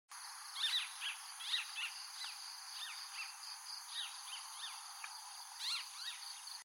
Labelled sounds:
Crested Treeswift (Hemiprocne coronata)
- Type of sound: flight call
- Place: Ban Wang Ngern, Thailand
- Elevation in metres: 400
- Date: 2018-10-23 08:00
- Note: perching beside the road about 80 of them